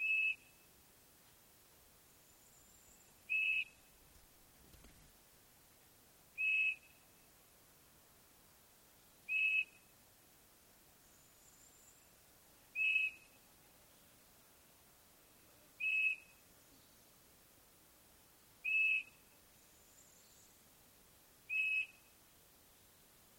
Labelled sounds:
Sumatran Wren-Babbler (Napothera albostriata)